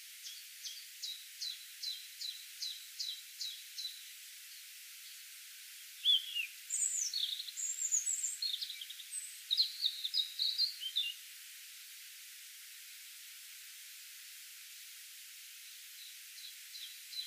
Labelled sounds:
European Robin (Erithacus rubecula)
- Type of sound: song